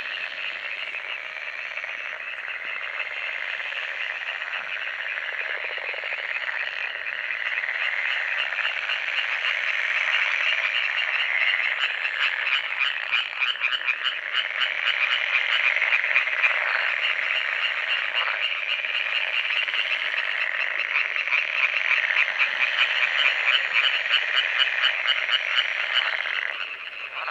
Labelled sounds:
Pool Frog (Pelophylax lessonae)
- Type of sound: advertisement call